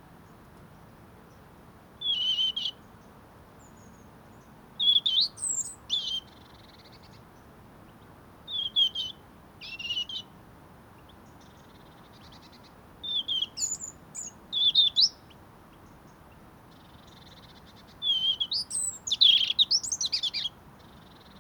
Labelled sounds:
European Robin (Erithacus rubecula)